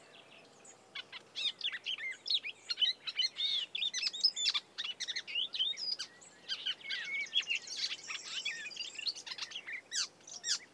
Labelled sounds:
Icterine Warbler (Hippolais icterina)
- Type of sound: song
- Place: Emine Hills, Nesebar, Bulgaria
- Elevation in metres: 120
- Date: 2022-05-11 10:37